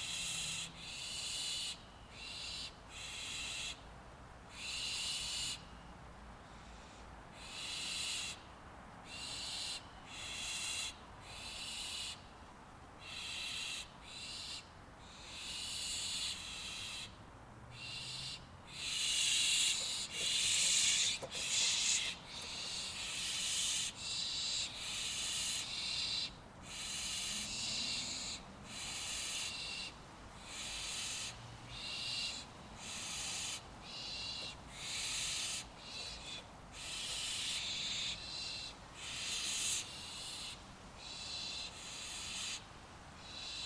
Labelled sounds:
Western Barn Owl (Tyto alba)